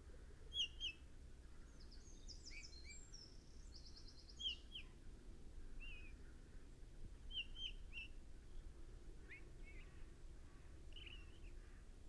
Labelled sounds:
Eurasian Bullfinch (Pyrrhula pyrrhula)
- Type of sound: call